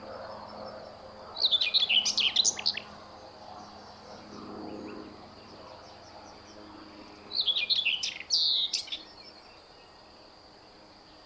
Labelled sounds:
Common Whitethroat (Curruca communis)